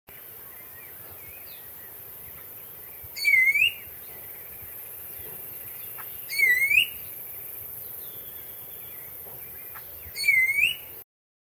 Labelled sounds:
Clay-colored Thrush (Turdus grayi)
- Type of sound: call
- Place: Finca La Florida, Somotillo, Chinandega, Nicaragua
- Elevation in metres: 50
- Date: 2011-06-02 14:36